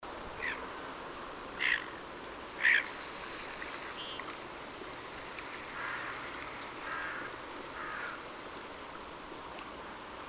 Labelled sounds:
Smew (Mergellus albellus)
- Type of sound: alarm call
- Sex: male
- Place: Warszawa (near Warsaw), Warszawa, Masovian Voivodeship, Poland
- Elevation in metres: 70
- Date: 2012-12-20 14:00
- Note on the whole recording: Some kind of alarm/hostile voice in interaction with Common Goldeneye (Bucephala clangula) displaying about females around females of both species. In 1:06.581 ; 2:07.659 can be the female. I could not find any satisfactory description of it sounds so please have in mind than mine can be misleading because of distance 300 - 400 m from the birds. Unusual situation than birds in winter place giving voice. The sound of ice floe in the background